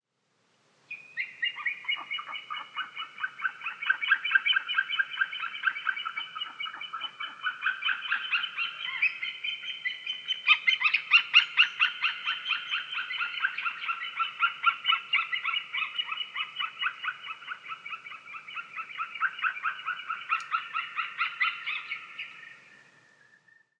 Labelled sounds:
White-tailed Eagle (Haliaeetus albicilla)
- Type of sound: call
- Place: Kråkenvägen, Nordmaling Municipality, Västerbotten County, Sweden
- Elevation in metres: 10
- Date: 2023-05-07 17:30